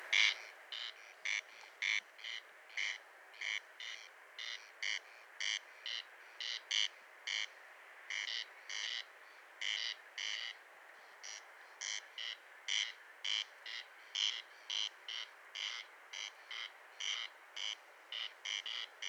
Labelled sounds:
Corn Crake (Crex crex)
- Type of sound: song
- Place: Tiercé, Maine-et-Loire, Pays de la Loire, France
- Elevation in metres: 20
- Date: 2019-05-25 02:00